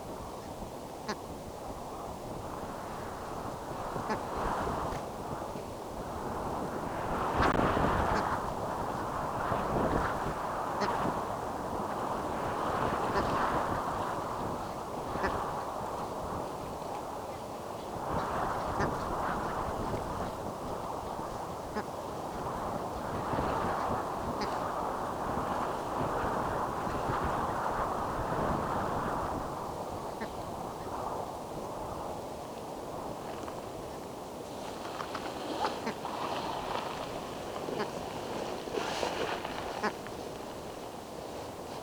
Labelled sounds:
Great Skua (Stercorarius skua)